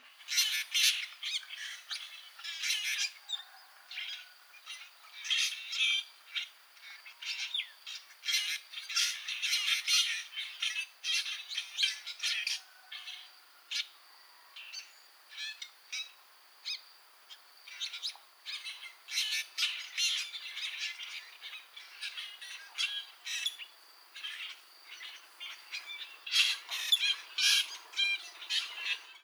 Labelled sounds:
Black Drongo (Dicrurus macrocercus)
- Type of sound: song
- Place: Ban Natham, Vientiane Prefecture, Laos
- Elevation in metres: 170
- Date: 2020-04-12 08:30
- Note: Several birds calling/singing while perched in trees, on edge of plantation. Same as XC546083